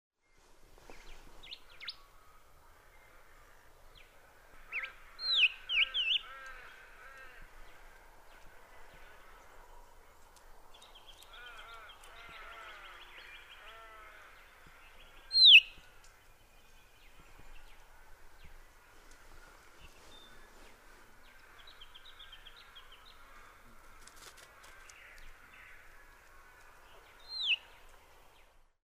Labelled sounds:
Rufous Whistler (Pachycephala rufiventris)
- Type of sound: call
- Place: Tooborac State Forest, Victoria, Australia
- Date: 2023-10-15 07:00